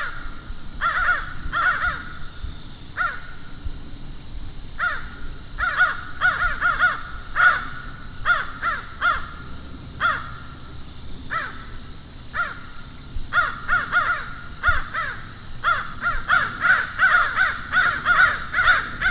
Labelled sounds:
American Crow (Corvus brachyrhynchos)
- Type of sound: call